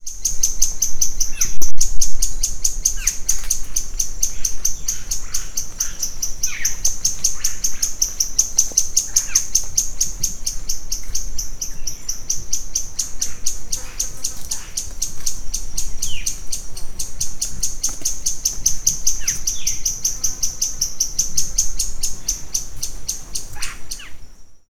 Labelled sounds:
Ochre-breasted Foliage-gleaner (Anabacerthia lichtensteini)
- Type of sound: song
- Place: General Manuel Belgrano, Misiónes, Argentina
- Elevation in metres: 240
- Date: 2016-04-09 17:00
- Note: Estrato alto, subdosel, borde de selva. Reserva Surucua Lodge